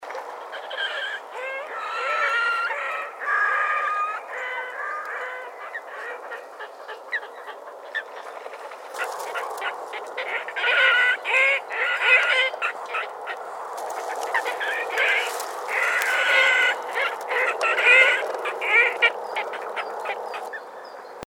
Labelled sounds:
Red-necked Grebe (Podiceps grisegena)
- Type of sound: duet
- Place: Przylep, policki, Województwo zachodniopomorskie, Poland
- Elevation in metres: 20
- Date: 2018-04-06 11:00